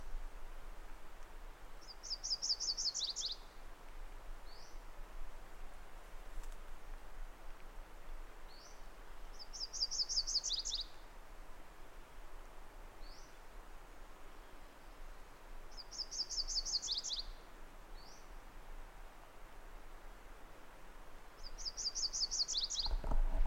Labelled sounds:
MacGillivray's Warbler (Geothlypis tolmiei)
- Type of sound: song
- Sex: male
- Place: Waterton Lakes National Park, Red Rock Canyon, Alberta, Canada
- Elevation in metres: 1500
- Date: 2016-07-06 07:15
- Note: Background species is the intermediate Pacific-slope/Cordilleran Flycatcher (the previous "Western Flycatcher")